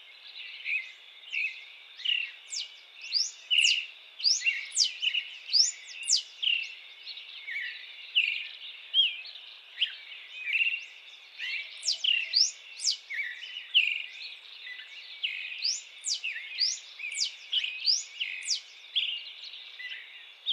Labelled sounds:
Blue-and-yellow Tanager (Rauenia bonariensis)
- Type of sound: dawn song